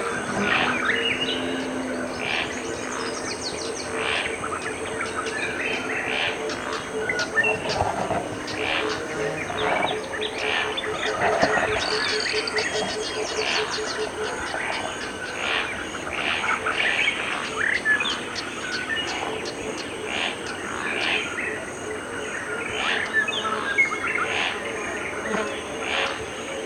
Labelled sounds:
Black-throated Coucal (Centropus leucogaster)
- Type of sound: alarm call, call
- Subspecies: leucogaster
- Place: Erunwon (near Ijebu Ode), Ijebu ode, Ogun State, Nigeria
- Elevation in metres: 70
- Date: 2018-01-31 08:00